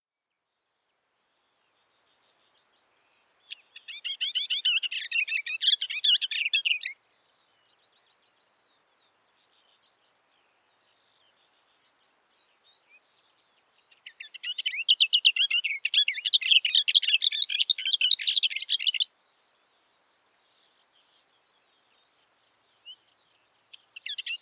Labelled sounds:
Booted Warbler (Iduna caligata)
- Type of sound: song
- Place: Ilmatsalu, Tartu City, Tartu maakond, Estonia
- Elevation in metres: 50
- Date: 2021-06-02 09:30
- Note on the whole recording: Full song. HPF NR. Same as in XC653632